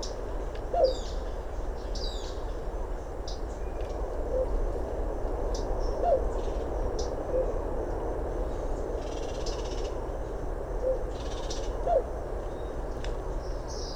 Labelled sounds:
Russet-crowned Motmot (Momotus mexicanus)
- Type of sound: song